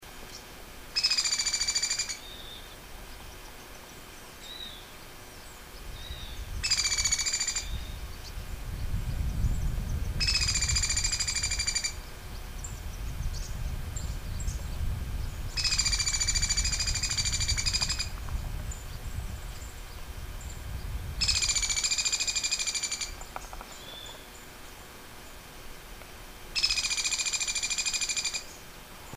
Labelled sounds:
Rufous-bellied Woodpecker (Dendrocopos hyperythrus)
- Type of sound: song
- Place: Mount Victoria, Myanmar
- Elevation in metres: 2500
- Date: 2011-01-16 10:00
- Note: place in genus Hypopicus by some